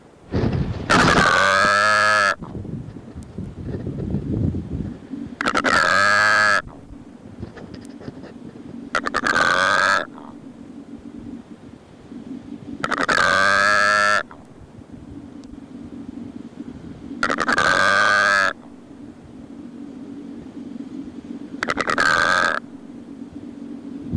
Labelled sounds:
Secretarybird (Sagittarius serpentarius)
- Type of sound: begging call, hatchling or nestling
- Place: Leewrand, on Jagersfontein rd, Bloemfontein, Free State, South Africa
- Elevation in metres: 1400
- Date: 1988-10-18 09:00